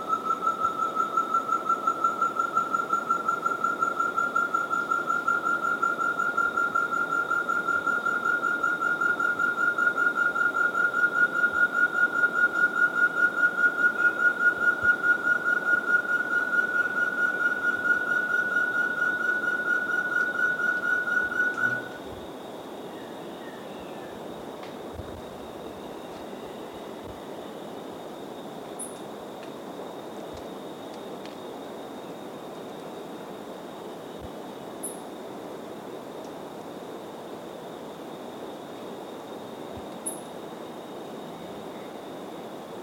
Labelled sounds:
Schwartz's Antthrush (Chamaeza turdina)
- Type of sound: song